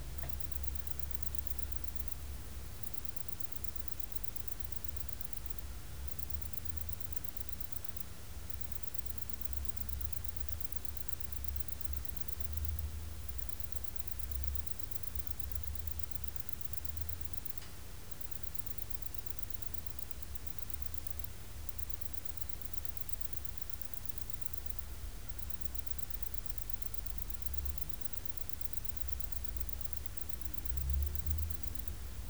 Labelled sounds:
Oblong Meadow Bush-cricket (Vichetia oblongicollis)
- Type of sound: calling song
- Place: Grdelicka-Schlucht südlich Nis, Serbia
- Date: 1981-08-24